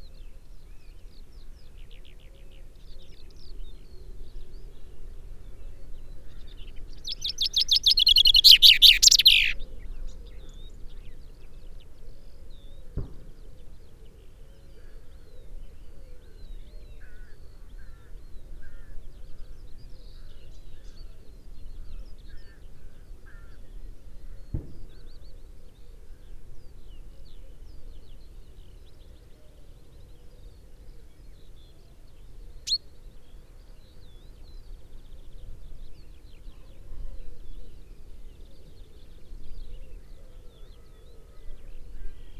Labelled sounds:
Common Chaffinch (Fringilla coelebs)